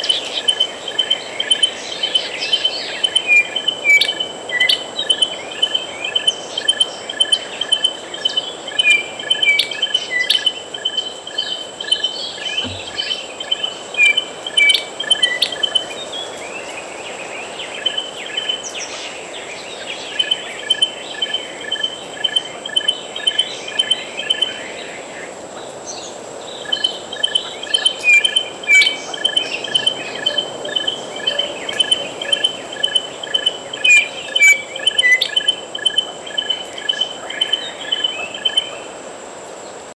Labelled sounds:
Stierling's Wren-Warbler (Calamonastes stierlingi)
- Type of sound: song